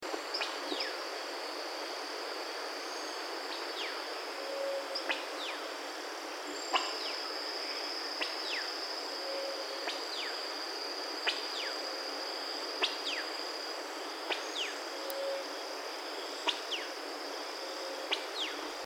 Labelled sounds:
Bare-faced Curassow (Crax fasciolata)
- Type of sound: call
- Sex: male
- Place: Pacajá, Pacajá, Pará, Brazil
- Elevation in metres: 110
- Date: 2015-01-28 09:30